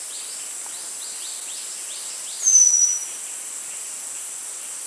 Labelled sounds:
Blue Whistling Thrush (Myophonus caeruleus)
- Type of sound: call
- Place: Chiang Mai, Amphoe Mueang Chiang Mai, Chang Wat Chiang Mai, Thailand
- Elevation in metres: 1100
- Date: 1983-02-27 15:00
- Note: Undergrowth of forest near stream at 1100m